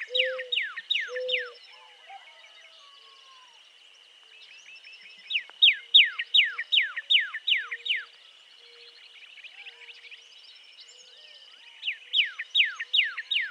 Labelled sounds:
Pyrrhuloxia (Cardinalis sinuatus)
- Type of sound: song